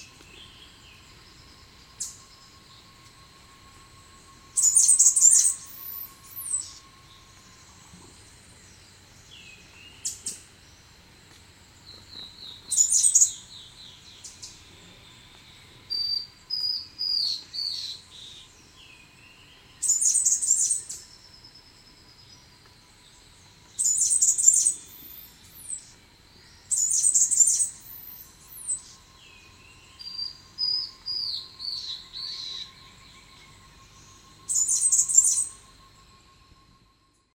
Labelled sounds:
Sooty Grassquit (Asemospiza fuliginosa)
- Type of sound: song